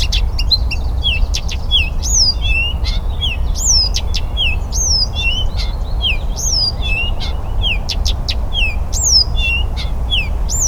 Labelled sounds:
Blyth's Reed Warbler (Acrocephalus dumetorum)
- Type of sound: song